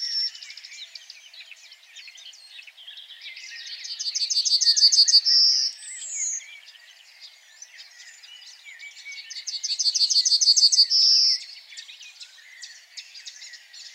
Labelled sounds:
Yellowhammer (Emberiza citrinella)
- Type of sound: song